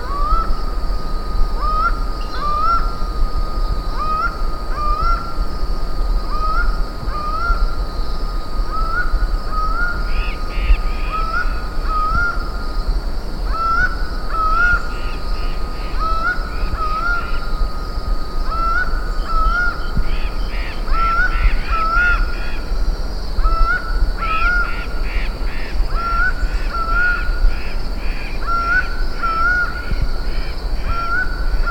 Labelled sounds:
Laughing Falcon (Herpetotheres cachinnans)
- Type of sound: song?